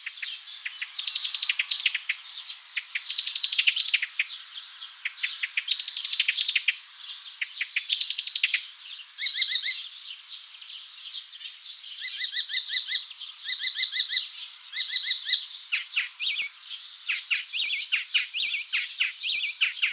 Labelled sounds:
Icterine Warbler (Hippolais icterina)